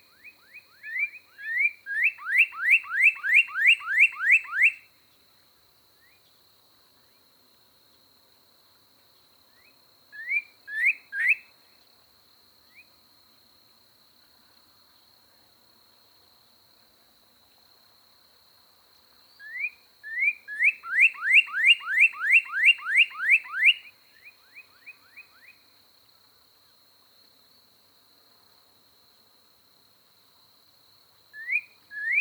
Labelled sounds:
Northern Cardinal (Cardinalis cardinalis)